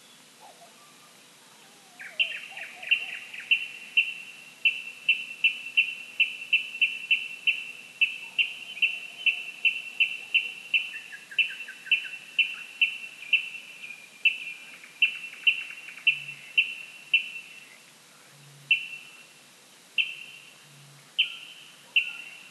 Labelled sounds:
Water Rail (Rallus aquaticus)
- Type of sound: song